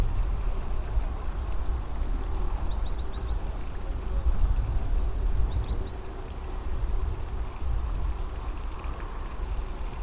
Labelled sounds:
Great Tit (Parus major)
- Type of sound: call
- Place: Wetland (near Asten), Asten, Noord-Brabant, Netherlands
- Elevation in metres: 30
- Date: 2021-08-20 13:00